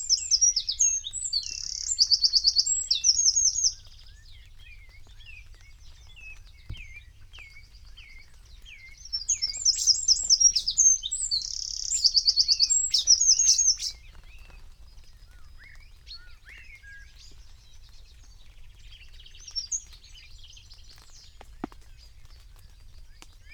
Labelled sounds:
Eurasian Wren (Troglodytes troglodytes)
- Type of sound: song